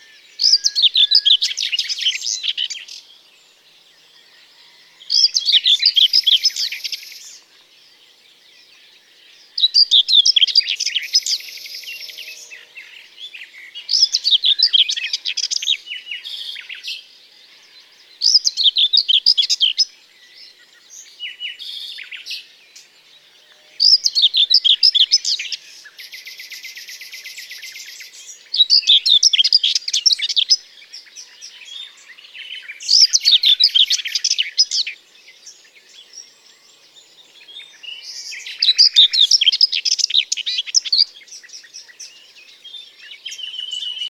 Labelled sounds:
Common Whitethroat (Curruca communis)
- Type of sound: song